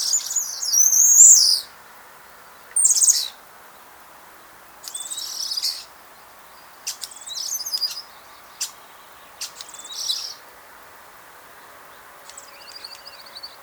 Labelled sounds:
Common Starling (Sturnus vulgaris)